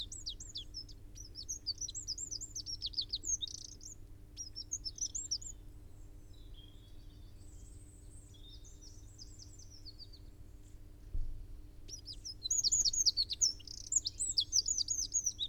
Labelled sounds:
Eurasian Wren (Troglodytes troglodytes)
- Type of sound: call, song
- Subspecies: troglodytes
- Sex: male
- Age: adult
- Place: Ryedale District, (near Helperthorpe), North Yorkshire, England, United Kingdom
- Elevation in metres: 80
- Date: 2019-10-19 07:18
- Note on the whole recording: Wren song ... call ... parabolic ... not filtered ... background noise